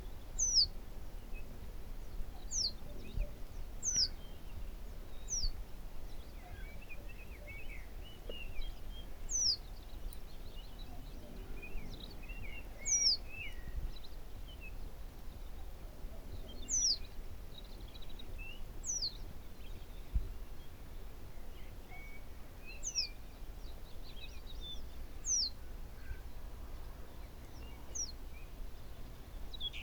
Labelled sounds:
Common Reed Bunting (Emberiza schoeniclus)
- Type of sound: call
- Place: Brandenburg (near Zehdenick), Brandenburg, Germany
- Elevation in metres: 50
- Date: 2017-03-26 16:00